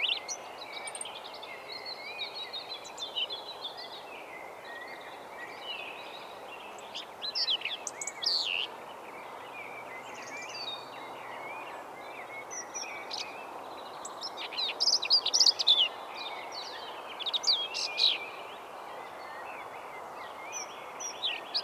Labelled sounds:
Common Whitethroat (Curruca communis)